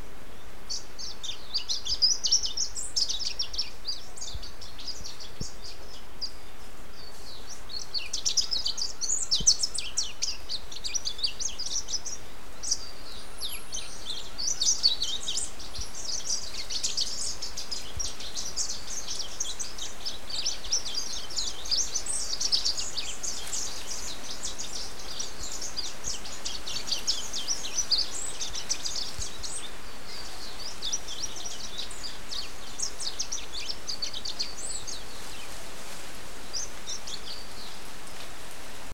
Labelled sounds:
Lazuli Bunting (Passerina amoena)
- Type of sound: subsong
- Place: Rio La Purisima above San Isidro, Baja Sur, Mexico
- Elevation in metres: 100
- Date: 2007-03-16 11:50
- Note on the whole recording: GPS 26° 12.864’ 112° 01.556’; wintering birds